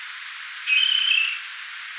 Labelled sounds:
Water Rail (Rallus aquaticus)
- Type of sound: flight call
- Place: Amersfoort, Amersfoort, Utrecht, Netherlands
- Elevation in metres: 10
- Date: 2017-03-28 23:00
- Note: Night recording